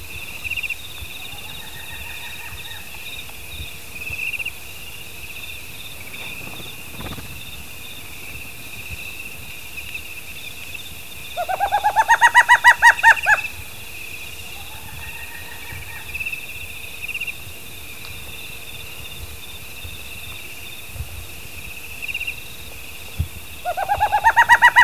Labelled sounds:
Koepcke's Screech Owl (Megascops koepckeae)
- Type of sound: song